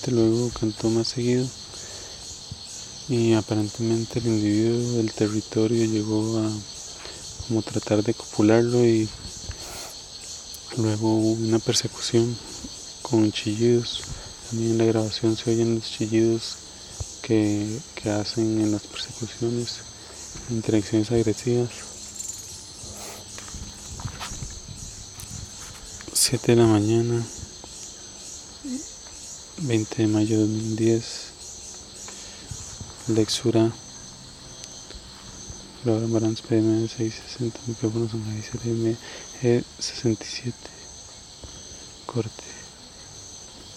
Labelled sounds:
Long-billed Hermit (Phaethornis longirostris)
- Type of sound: song